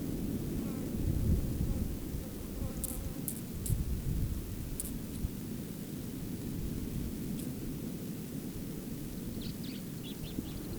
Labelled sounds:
Ochrilidia socotrae
- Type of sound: calling song